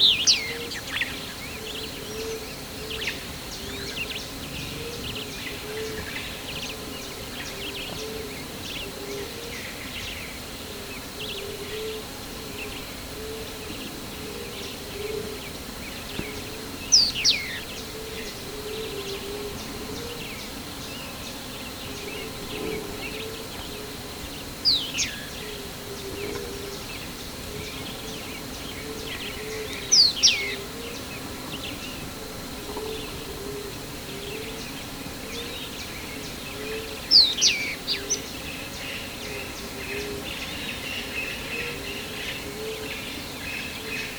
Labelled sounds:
Greenish Elaenia (Myiopagis viridicata)
- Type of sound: calls